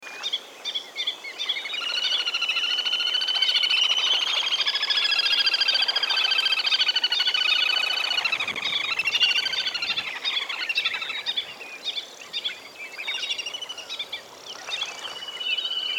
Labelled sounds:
Little Grebe (Tachybaptus ruficollis)
- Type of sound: song
- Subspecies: capensis
- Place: Arusha National Park, Small Momela Lake, Arumeru, Arusha Region, Tanzania
- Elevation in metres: 1400
- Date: 2017-11-09 08:06